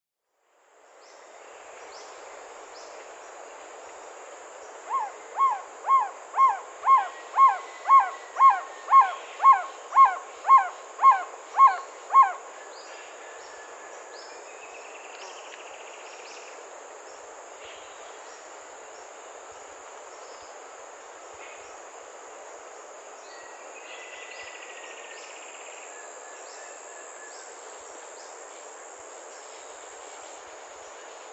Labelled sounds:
Black-tailed Trogon (Trogon melanurus)
- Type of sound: song
- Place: Manu Amazonia Lodge, Cuzco, Peru
- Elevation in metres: 200
- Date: 2009-07-22 09:00
- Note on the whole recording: ID certainty 100%. (Archiv. tape 543 side A track 50 seq. A)